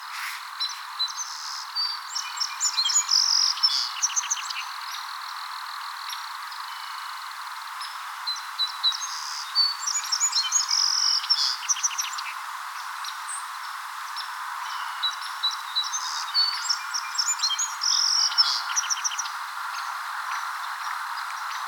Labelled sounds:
Song Sparrow (Melospiza melodia)
- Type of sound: song
- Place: Hawk Rise Sanctuary (near Linden), Union County, New Jersey, United States
- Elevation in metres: 0
- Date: 2019-10-05 07:30